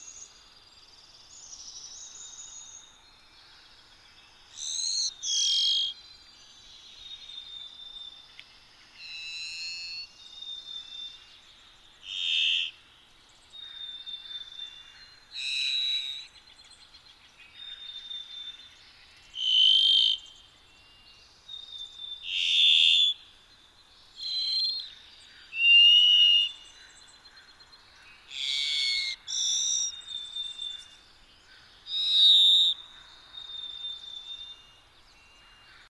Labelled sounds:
Varied Thrush (Ixoreus naevius)
- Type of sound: song